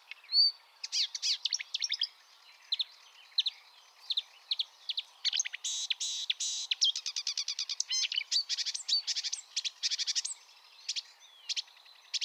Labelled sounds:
Marsh Warbler (Acrocephalus palustris)
- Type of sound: song